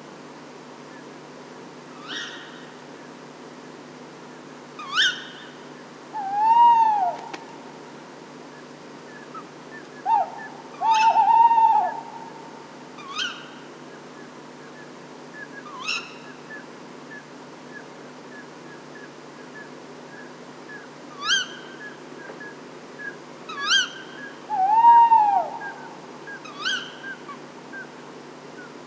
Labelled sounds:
Tawny Owl (Strix aluco)